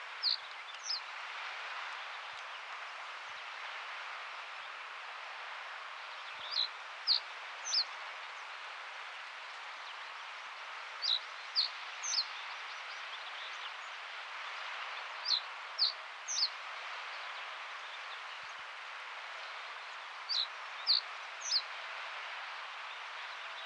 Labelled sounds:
Common Reed Bunting (Emberiza schoeniclus)
- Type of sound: song
- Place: Gedser, Kroghage, Denmark
- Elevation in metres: 2
- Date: 2011-08-31 05:24